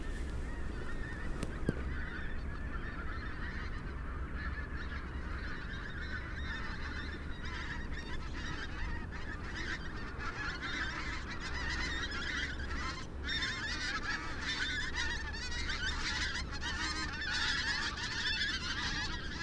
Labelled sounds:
Pink-footed Goose (Anser brachyrhynchus)
- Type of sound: call, flight call
- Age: adult
- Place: Budle Bay, Northumberland, England, United Kingdom
- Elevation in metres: 0
- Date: 2019-11-02 16:16
- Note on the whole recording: Pink-footed geese call ... not filtered ... parabolic ...background noise ... incoming skein ... plenty of calls and then whiffling as they lose height ... chuffing wonderful